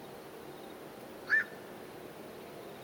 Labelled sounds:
Black-crowned Night Heron (Nycticorax nycticorax)
- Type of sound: nocturnal flight call
- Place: Saint-Rambert-d'Albon, Drôme, Auvergne-Rhône-Alpes, France
- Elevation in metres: 160
- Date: 2020-04-20 01:20